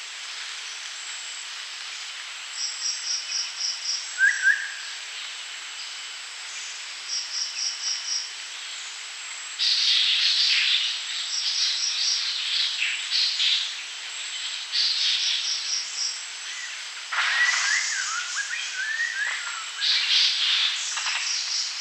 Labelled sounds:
Greater Racket-tailed Drongo (Dicrurus paradiseus)
- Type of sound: call